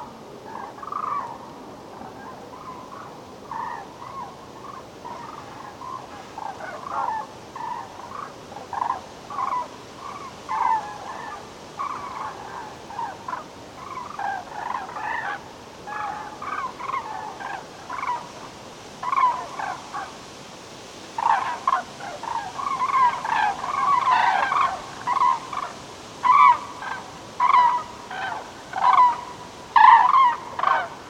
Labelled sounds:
Common Crane (Grus grus)